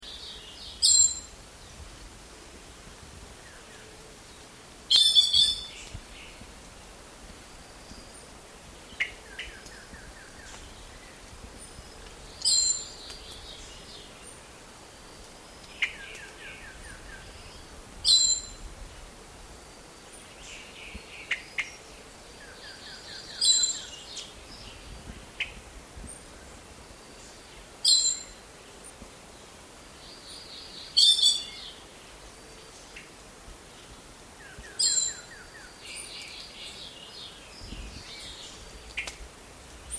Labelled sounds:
Blacksmith Thrush (Turdus subalaris)
- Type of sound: call, song
- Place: Campo Mourao, Paraná., Brazil
- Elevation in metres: 600
- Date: 2013-10-05 09:00